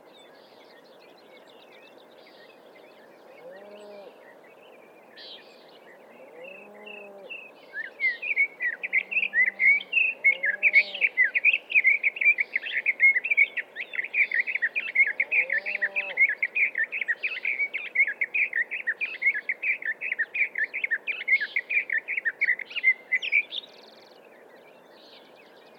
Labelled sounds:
Sage Thrasher (Oreoscoptes montanus)
- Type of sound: song